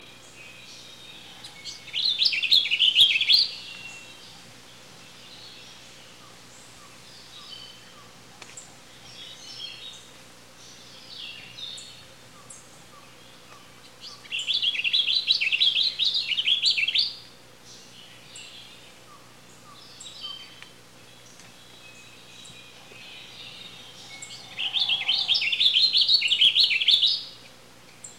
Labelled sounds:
Brown-capped Vireo (Vireo leucophrys)
- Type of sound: song
- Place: Rancho El Cielo, Tamaulipas 1000 -, Mexico
- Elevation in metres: 1500
- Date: 2000-06-04 13:00